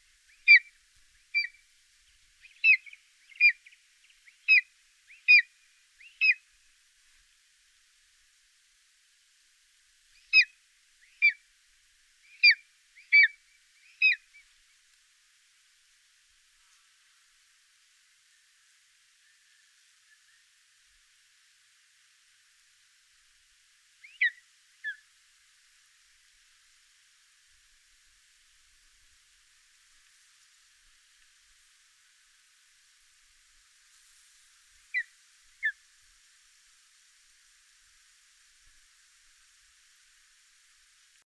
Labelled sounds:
Greater Spotted Eagle (Clanga clanga)
- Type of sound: call